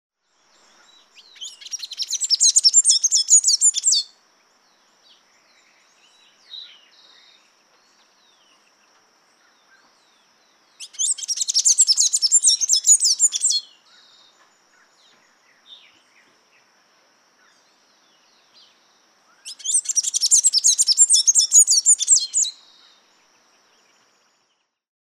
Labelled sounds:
Palm Tanager (Thraupis palmarum)
- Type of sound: song
- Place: El Encanto Lodge, Palestina, Huila, Colombia
- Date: 2021-11-16 15:00